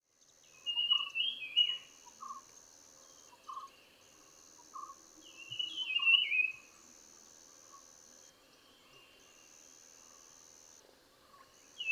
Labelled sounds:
Brown-cheeked Fulvetta (Alcippe poioicephala)
- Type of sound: call
- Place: Kuttampuzha, Ernakulam, Kerala, India
- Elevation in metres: 50
- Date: 2015-12-04 09:00